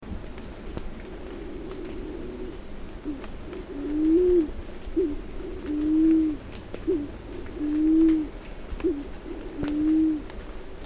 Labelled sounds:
Scaled Pigeon (Patagioenas speciosa)
- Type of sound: song
- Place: Comodoro, Mato Grosso, Brazil
- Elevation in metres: 650
- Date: 2014-03-21 08:00